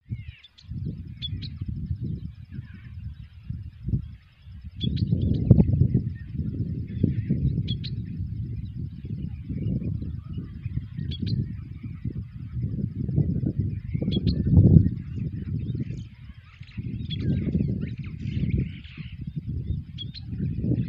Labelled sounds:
Yellow-spotted Bush Sparrow (Gymnoris pyrgita)
- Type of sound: call
- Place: Mandegee farm, oloitoktok, Kenya
- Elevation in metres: 1500
- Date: 2020-12-22 8:09